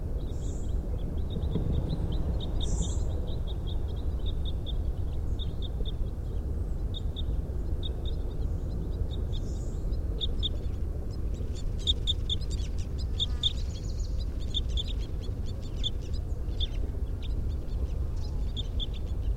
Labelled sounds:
Red Crossbill (Loxia curvirostra)
- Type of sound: flight call
- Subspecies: stricklandi
- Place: Mex DF entrance Desierto de los Leones, Mexico
- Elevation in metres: 2900
- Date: 2015-11-12 10:30